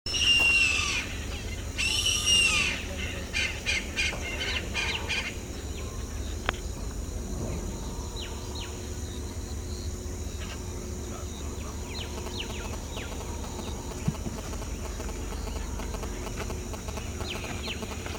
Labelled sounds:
Yellow-headed Caracara (Milvago chimachima)
- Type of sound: song
- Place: Cumaribo, Vichada, Colombia
- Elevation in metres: 110
- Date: 2008-10-10 07:30